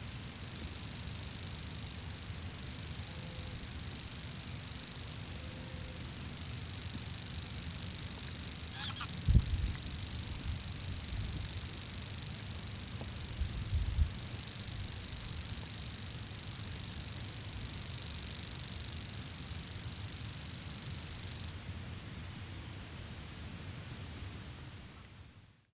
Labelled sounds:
Common Grasshopper Warbler (Locustella naevia)
- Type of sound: song